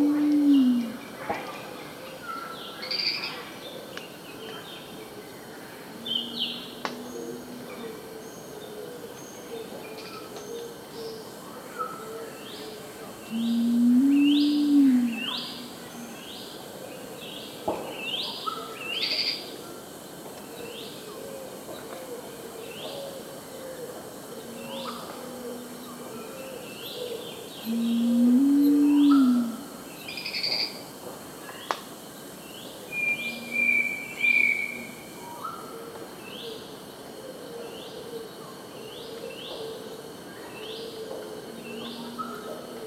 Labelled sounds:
Red-knobbed Imperial Pigeon (Ducula rubricera)
- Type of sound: call